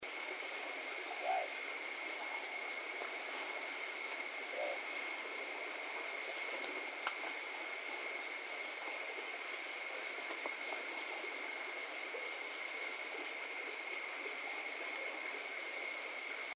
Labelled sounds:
Long-whiskered Owlet (Xenoglaux loweryi)
- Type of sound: call
- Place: ECOAN Lodge, Abra Patricia, San Martin, Peru
- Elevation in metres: 2200
- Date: 2013-07-01 19:00
- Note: Response to playback, a very quiet growl, from the same individual as XC144681. Sitting very nearby about 1-2m up in understory of temperate forest but unseen. Now quite dark